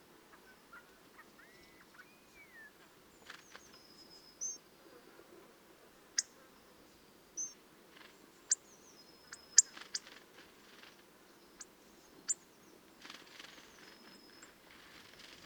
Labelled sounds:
Hawfinch (Coccothraustes coccothraustes)